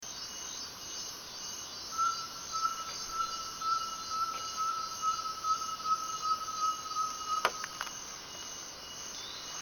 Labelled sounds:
Rusty-belted Tapaculo (Liosceles thoracicus)
- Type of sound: song
- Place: Carauari, State of Amazonas, Brazil
- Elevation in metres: 90
- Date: 2015-08-18 07:00